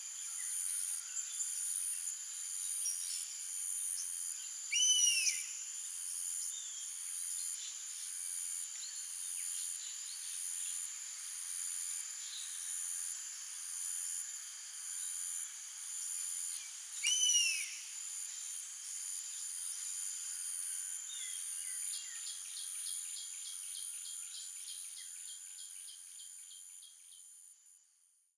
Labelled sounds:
Crested Honey Buzzard (Pernis ptilorhynchus)
- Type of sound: call